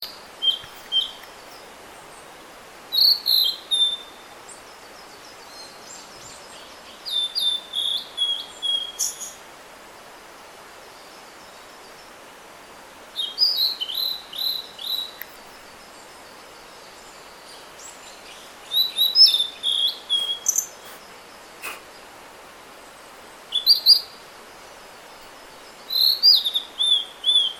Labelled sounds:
Blue-and-white Flycatcher (Cyanoptila cyanomelana)
- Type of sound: song
- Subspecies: cyanomelana
- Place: Karuizawa forest, Nagano Prefecture, Japan
- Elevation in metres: 950
- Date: 2013-06-02 11:30